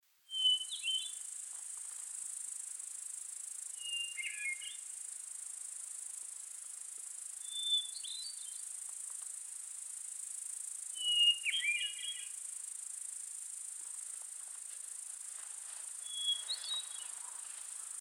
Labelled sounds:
Hermit Thrush (Catharus guttatus)
- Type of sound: song
- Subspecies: polionotus
- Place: Inyo Mountains, Inyo, California, United States
- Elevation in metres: 3200
- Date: 2000-06-16 12:15
- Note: individual No 2 recorded on this date; (No 1 is XC351971)